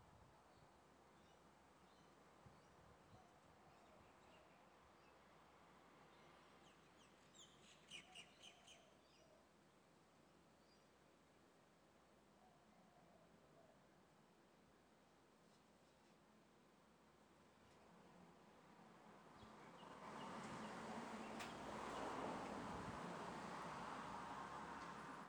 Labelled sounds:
Common Myna (Acridotheres tristis)
- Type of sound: song